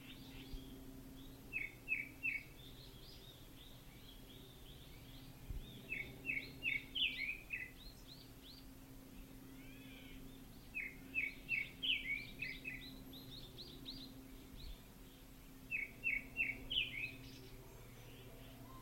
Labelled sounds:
Grey-backed Thrush (Turdus hortulorum)
- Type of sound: song